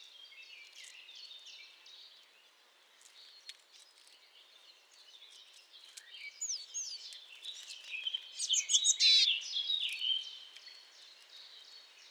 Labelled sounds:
Willow Tit (Poecile montanus)